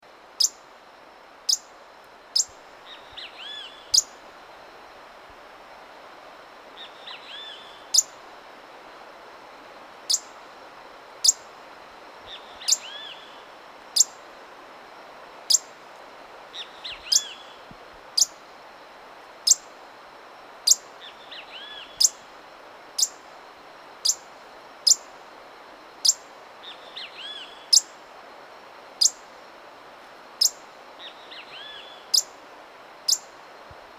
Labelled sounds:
Yellow-lored Tody-Flycatcher (Todirostrum poliocephalum)
- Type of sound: call
- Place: Reserva Feliciano Miguel Abdala, Brazil
- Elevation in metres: 400
- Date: 2015-08-11 16:30